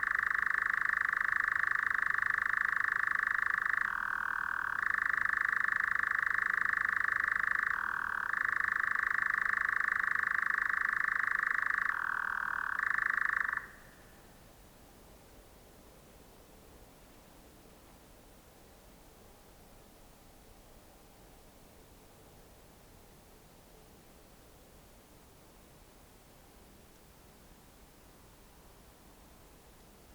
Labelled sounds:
European Nightjar (Caprimulgus europaeus)